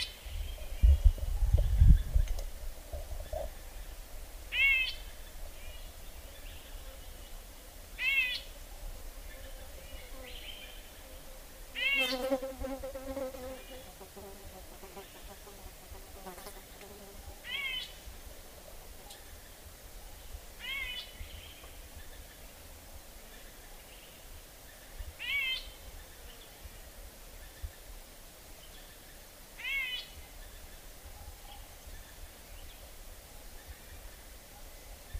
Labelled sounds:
Grey-eyed Bulbul (Iole propinqua)
- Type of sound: call